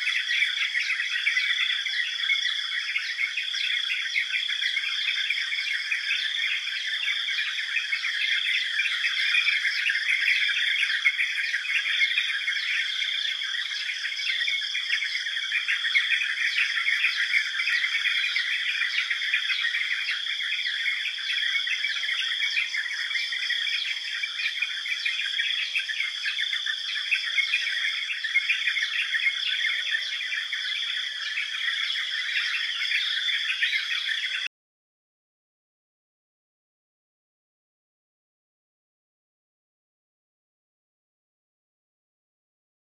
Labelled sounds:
Yellow-vented Bulbul (Pycnonotus goiavier)